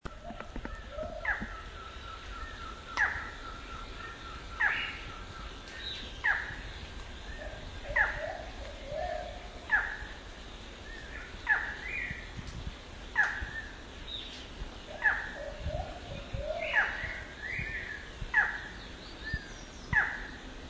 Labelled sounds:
Barred Forest Falcon (Micrastur ruficollis)
- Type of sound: call
- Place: Itatiaia NP, RJ, Brazil
- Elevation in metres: 900
- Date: 2006-11-09 08:45